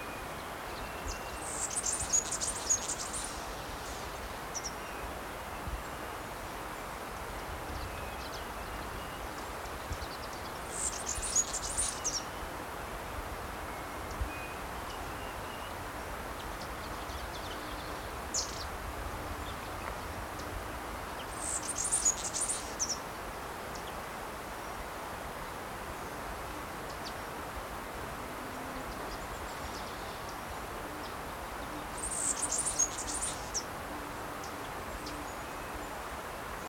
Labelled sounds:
Slaty Finch (Haplospiza rustica)
- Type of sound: song